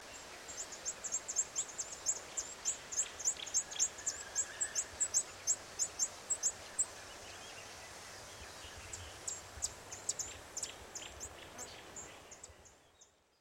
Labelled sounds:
Northern Red Bishop (Euplectes franciscanus)
- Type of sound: song
- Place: Karfiguela, Comoé, Burkina Faso
- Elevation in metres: 280
- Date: 2017-07-02 11:30